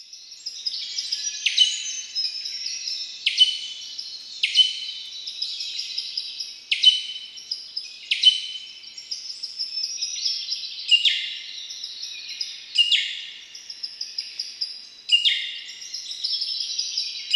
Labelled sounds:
Crescent Honeyeater (Phylidonyris pyrrhopterus)
- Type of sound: call
- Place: Mount Field National Park (near Mount Field), Tasmania, Australia
- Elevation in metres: 460
- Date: 2014-11-20 07:00